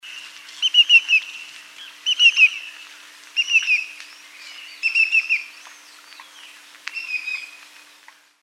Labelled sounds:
Greater Yellowlegs (Tringa melanoleuca)
- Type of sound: flight call
- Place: Maraú, BA. Campinho, Brazil
- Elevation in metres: 0
- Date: 2001-01-22 08:20
- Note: Mud flats with mangroves beside road to Campinho